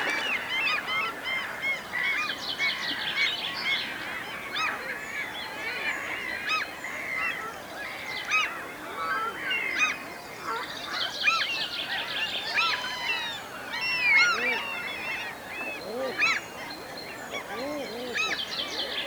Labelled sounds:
Common Eider (Somateria mollissima)